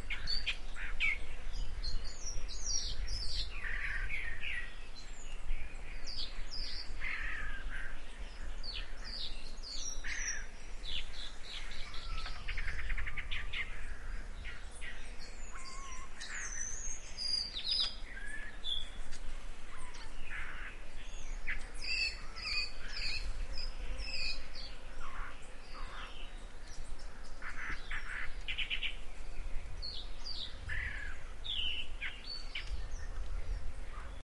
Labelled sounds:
Long-tailed Mockingbird (Mimus longicaudatus)
- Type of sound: song